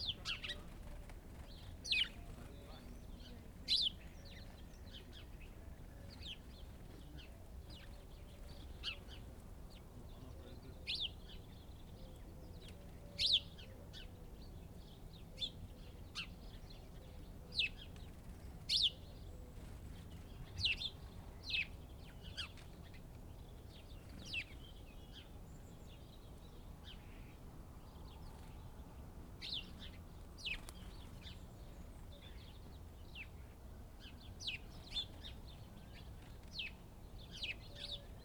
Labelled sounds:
House Sparrow (Passer domesticus)
- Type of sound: call